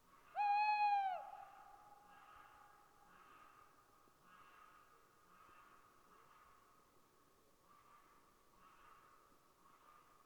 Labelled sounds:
Tawny Owl (Strix aluco)
- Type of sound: song